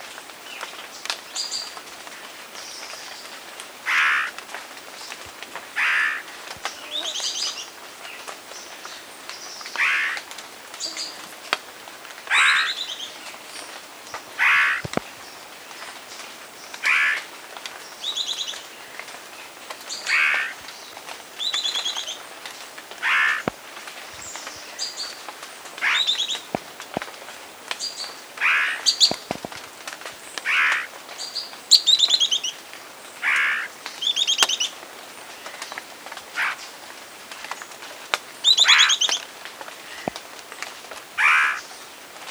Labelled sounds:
Plain Antvireo (Dysithamnus mentalis)
- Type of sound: call